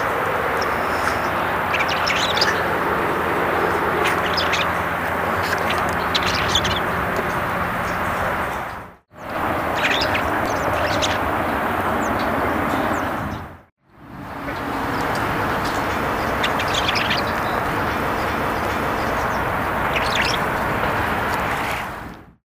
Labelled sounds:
Rusty Blackbird (Euphagus carolinus)
- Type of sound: song